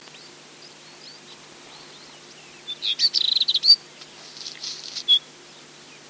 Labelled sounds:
Black Redstart (Phoenicurus ochruros)
- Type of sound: song
- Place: Xizang; near the Yellow River on the Tibetan Plateau, China
- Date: 2005-06-09
- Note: Previously published on AVoCet as AV4278. Certainty: seen. ID determined by: 100%. GPS: rough estimate